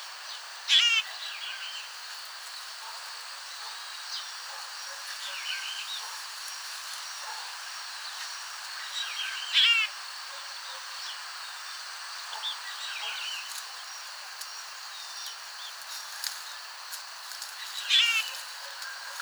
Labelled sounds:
Black-vented Oriole (Icterus wagleri)
- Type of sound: song
- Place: SAn Agustin Etla, Lombriabono, Mexico
- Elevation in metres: 1700
- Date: 2023-07-02 18:16